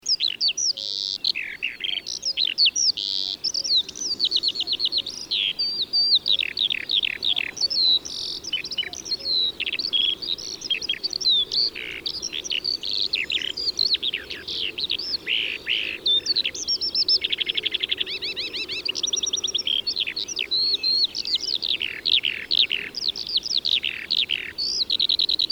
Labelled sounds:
Eurasian Skylark (Alauda arvensis)
- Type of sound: flight call, song
- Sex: male
- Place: Żelice, Wielkopolskie Voivodeship, Poland
- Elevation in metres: 80
- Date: 2014-04-29 07:00
- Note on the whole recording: habitat: agricultural landscape